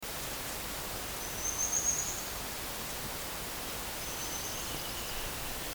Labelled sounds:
Green Jery (Neomixis viridis)
- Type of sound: song
- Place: Ranomafana National Park, Madagascar
- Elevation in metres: 950
- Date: 1993-10-21
- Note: Previously published on AVoCet as AV10328. Certainty: 100%. ID determined by: seen but not identified in field to genus; post-hoc. GPS: Google Earth